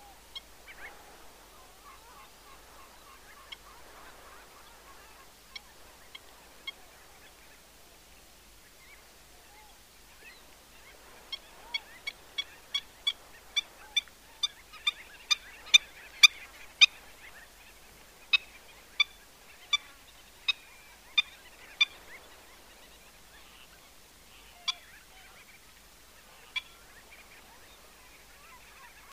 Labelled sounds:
Black-winged Stilt (Himantopus himantopus)
- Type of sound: call